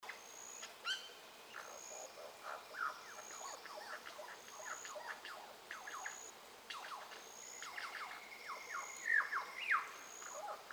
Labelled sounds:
Superb Lyrebird (Menura novaehollandiae)
- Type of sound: call
- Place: Royal National Park, New South Wales, Australia
- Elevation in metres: 20
- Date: 2013-11-23 16:30
- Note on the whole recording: Microphone was placed at the edge of the river and the Superb Lyrebird was calling from the other side